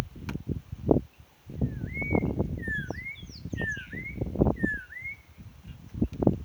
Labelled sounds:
Black-crowned Tchagra (Tchagra senegalus)
- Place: Bhangazi Gate, St Lucia Wetland Park, KwaZulu-Natal, South Africa
- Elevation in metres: 20
- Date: 2023-01-07 09:21